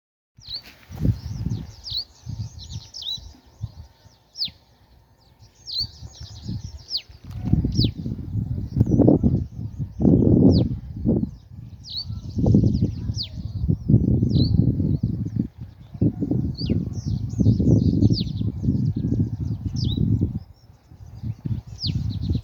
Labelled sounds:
Long-billed Pipit (Anthus similis)
- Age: adult
- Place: Engare Nanyuki, Arusha Rural, Arusha Region, Tanzania
- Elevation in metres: 1800
- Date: 2020-11-21 12:00